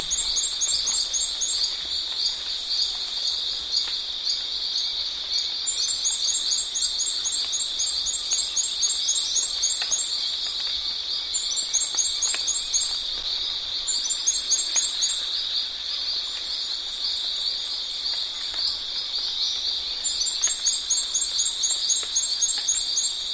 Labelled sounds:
White-chinned Sapphire (Chlorestes cyanus)
- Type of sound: song
- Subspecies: rostrata
- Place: Lago Lindo, San Martin, Peru
- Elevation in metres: 650
- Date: 2014-05-21 09:00